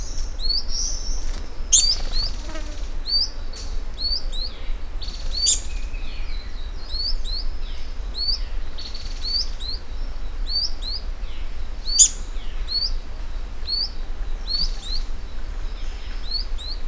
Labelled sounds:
Salvadori's Antwren (Myrmotherula minor)
- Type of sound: song
- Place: Bandeira, Minas Gerais, Brazil
- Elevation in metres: 400
- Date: 2016-09-24 10:00